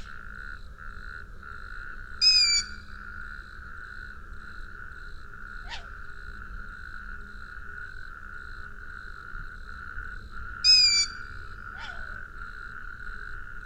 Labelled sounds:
Long-eared Owl (Asio otus)